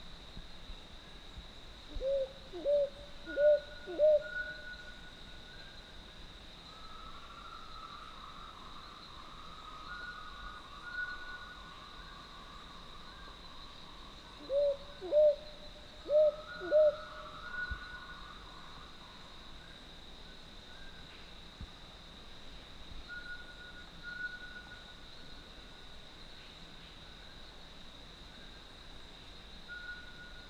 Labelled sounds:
Northern Boobook (Ninox japonica)
- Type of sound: song
- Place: Dahua Road, Zhuqi Township, Chiayi County, Taiwan Province, Taiwan
- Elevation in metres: 1100
- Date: 2017-03-07 03:00